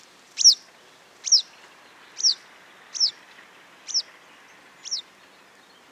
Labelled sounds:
Western Yellow Wagtail (Motacilla flava)
- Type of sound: flight call
- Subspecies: flava
- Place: Lège-Cap-Ferret, Gironde, Nouvelle-Aquitaine, France
- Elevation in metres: 10
- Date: 2019-10-21 09:00